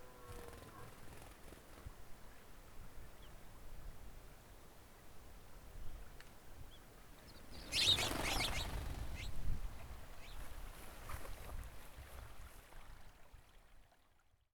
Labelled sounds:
House Sparrow (Passer domesticus)
- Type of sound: call